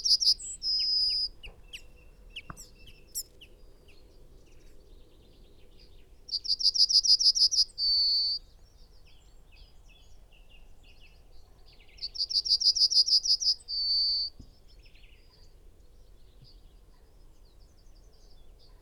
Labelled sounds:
Yellowhammer (Emberiza citrinella)
- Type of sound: song